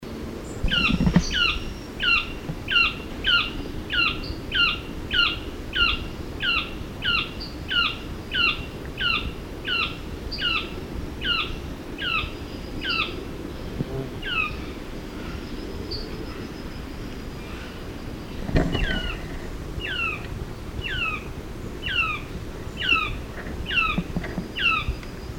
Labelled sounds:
El Oro Tapaculo (Scytalopus robbinsi)
- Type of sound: song
- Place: El Oro: Reserva Buenaventura 9 km WNW Piñas, Ecuador
- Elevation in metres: 900
- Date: 1991-11-16 08:20